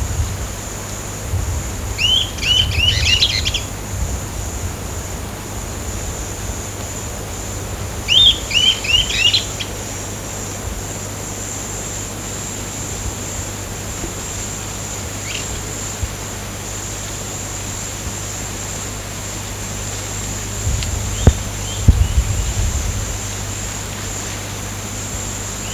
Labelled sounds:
Yungas Tyrannulet (Phyllomyias weedeni)
- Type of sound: song